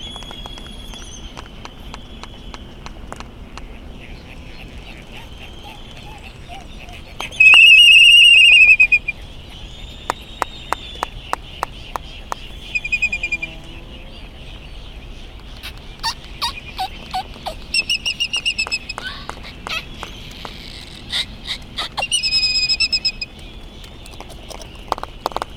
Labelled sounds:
Laysan Albatross (Phoebastria immutabilis)